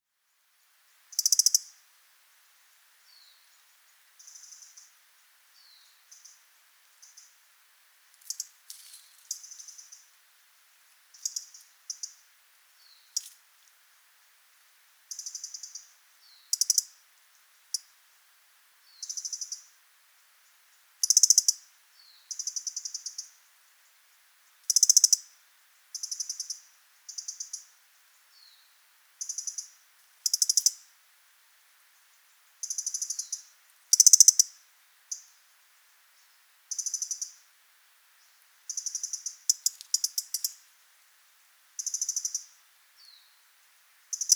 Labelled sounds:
Slaty-blue Flycatcher (Ficedula tricolor)
- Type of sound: call
- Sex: female, male
- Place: San Ju, Doi Lang, Fang, Chiangmai, Thailand
- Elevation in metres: 1700
- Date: 2021-12-24 16:00